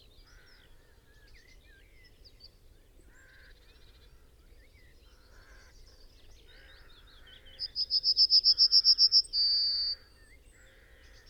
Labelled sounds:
Yellowhammer (Emberiza citrinella)
- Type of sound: song